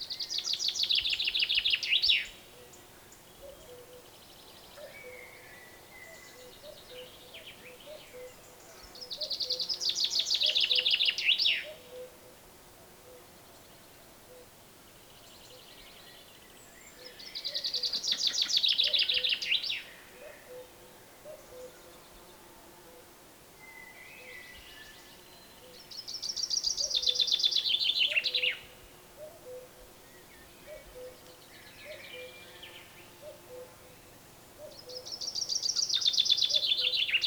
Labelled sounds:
Common Chaffinch (Fringilla coelebs)
- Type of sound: song